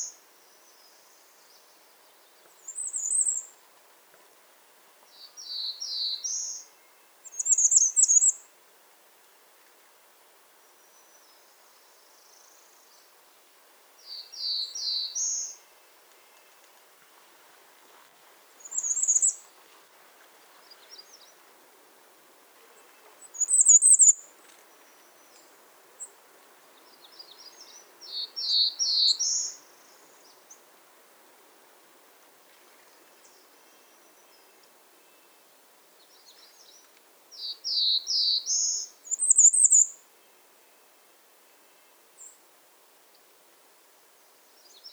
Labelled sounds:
Bay-breasted Warbler (Setophaga castanea)
- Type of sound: song